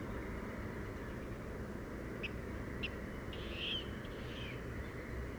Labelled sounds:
Water Rail (Rallus aquaticus)
- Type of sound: nocturnal flight call
- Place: Saint-Junien, Haute-Vienne, Nouvelle-Aquitaine, France
- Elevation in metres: 220
- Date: 2022-04-18 00:40